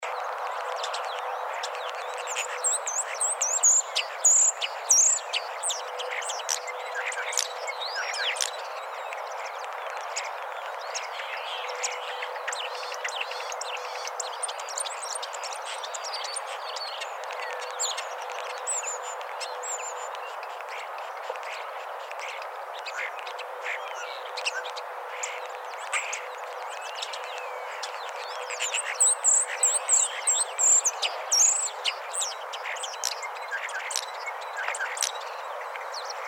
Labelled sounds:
Spotless Starling (Sturnus unicolor)
- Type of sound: song
- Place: Esparreguera, Catalonia, Spain
- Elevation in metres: 190
- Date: 2009-12-08 17:19